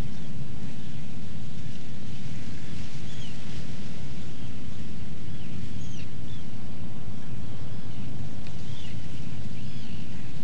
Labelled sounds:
Common Tern (Sterna hirundo)
- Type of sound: nocturnal flight call